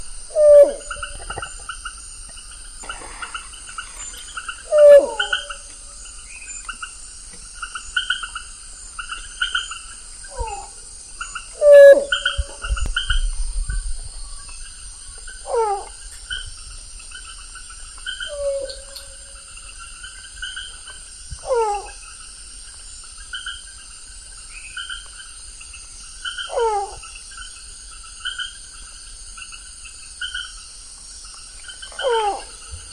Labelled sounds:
Zigzag Heron (Zebrilus undulatus)
- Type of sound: call, song
- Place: Cristalino Lodge, Alta Floresta, Mato Grosso, Brazil
- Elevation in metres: 240
- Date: 2014-11-23 19:00